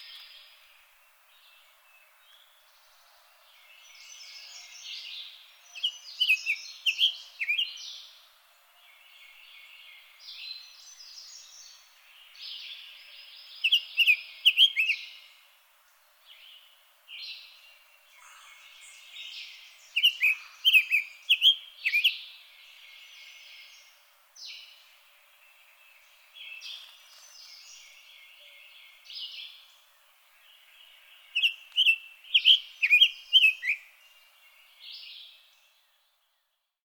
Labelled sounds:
Summer Tanager (Piranga rubra)
- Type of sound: song